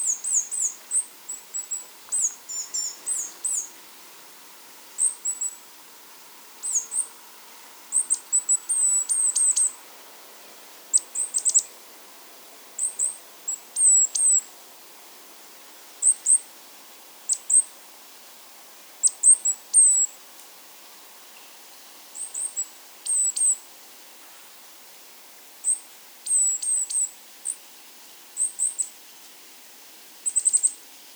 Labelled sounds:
Coal Tit (Periparus ater)